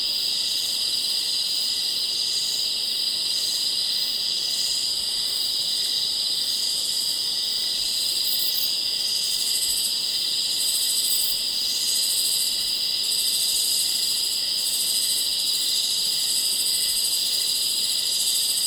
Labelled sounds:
Mottled Owl (Strix virgata)
- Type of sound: song